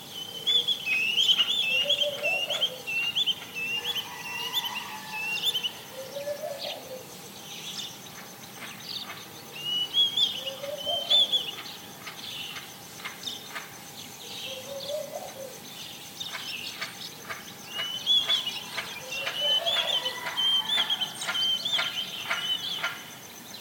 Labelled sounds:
Diederik Cuckoo (Chrysococcyx caprius)
- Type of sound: song
- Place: Abomey Calavi, Abomey-Calavi, Atlantique, Benin
- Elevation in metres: 20
- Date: 2019-07-20 07:00
- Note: heard regularly in residential/urban area. This is a particularly excited version